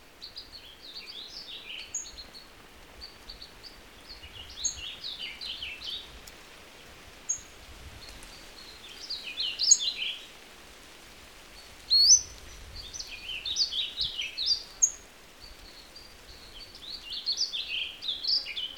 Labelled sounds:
Pacific-slope Flycatcher (Empidonax difficilis)
- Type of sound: call